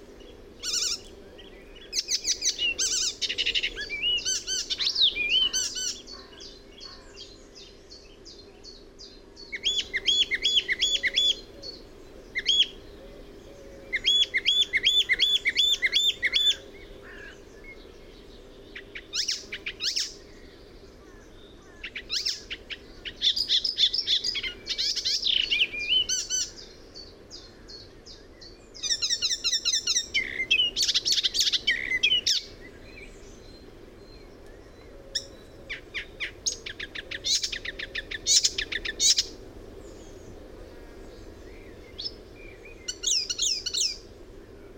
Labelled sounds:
Icterine Warbler (Hippolais icterina)
- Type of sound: song